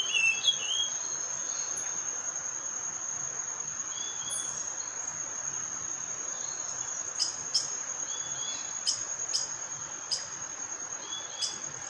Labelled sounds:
Blue-black Grosbeak (Cyanoloxia cyanoides)